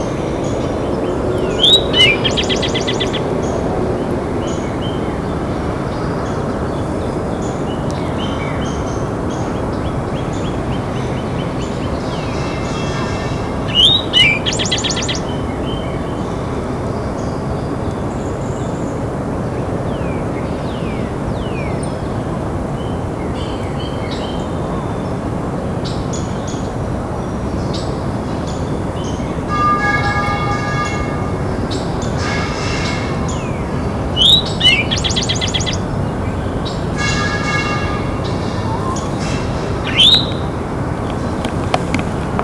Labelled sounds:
Eastern Towhee (Pipilo erythrophthalmus)
- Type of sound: call, song
- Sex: male
- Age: adult
- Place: Parc Bernard-Landry (near Laval), Laval, Québec, Canada
- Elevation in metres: 20
- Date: 2024-04-11 10:30
- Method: in the hand